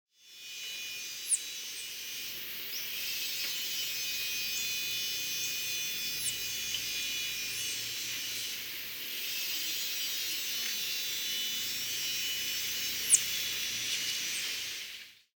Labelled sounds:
White-necked Jacobin (Florisuga mellivora)
- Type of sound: call
- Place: Panama Rainforest discovery center, Panama
- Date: 2015-02-25 12:00